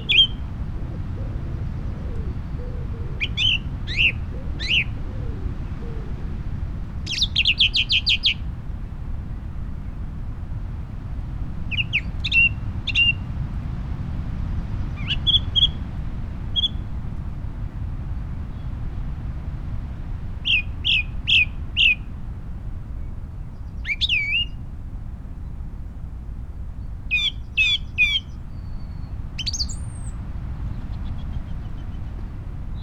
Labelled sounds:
Song Thrush (Turdus philomelos)
- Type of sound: song